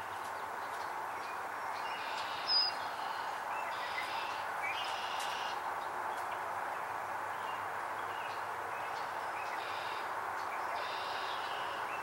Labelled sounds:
Red-winged Blackbird (Agelaius phoeniceus)